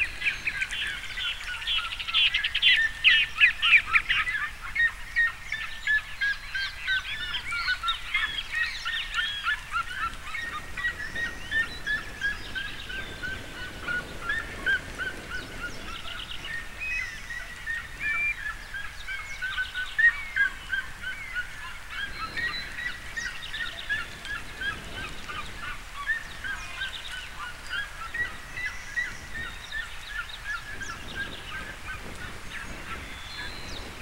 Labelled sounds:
Red-legged Seriema (Cariama cristata)